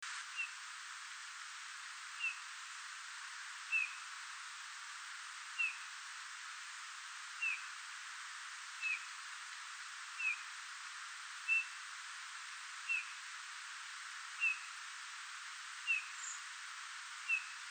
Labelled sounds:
Eurasian Bullfinch (Pyrrhula pyrrhula)
- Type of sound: call
- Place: augsburg-siebentischwald-ehem. behringer hof, Germany
- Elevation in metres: 500
- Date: 2016-10-14 11:00
- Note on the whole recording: in mixed forest -- this "sound was trapped-session" ...i tried to record "flight calls" -- i fastend some days, for this my 'sennheisser ME 67' >upright < 4 m high.. in a snag-tree. -- all other "non-flight-call" birds were perched also very close to the recorder. >> ...sorry, the sounds of these 'perched birds are even so rather poor', cause the sennheisser ME 67 has pick-up pattern "super-cardioid/lobe"